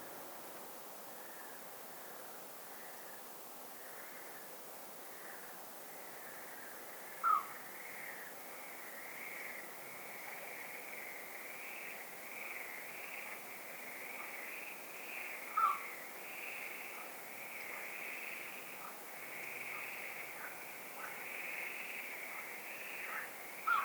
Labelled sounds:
Eurasian Bittern (Botaurus stellaris)
- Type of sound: flight call, nocturnal flight call
- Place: Ida Gerhard, Netherlands
- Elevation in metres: 10
- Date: 2021-06-18 01:28